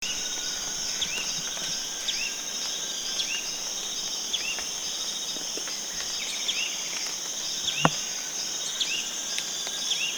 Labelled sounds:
Zimmer's Flatbill (Tolmomyias assimilis)
- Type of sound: song, morning song
- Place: Cujubim, Rondônia, Brazil
- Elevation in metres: 110
- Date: 2014-11-10 04:30